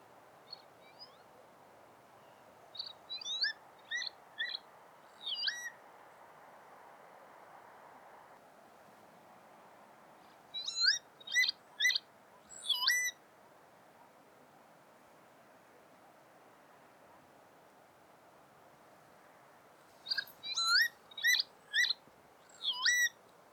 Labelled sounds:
Northern Lapwing (Vanellus vanellus)